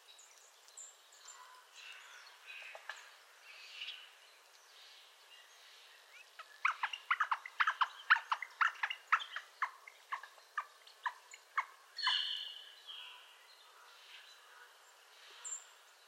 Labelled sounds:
Northern Flicker (Colaptes auratus)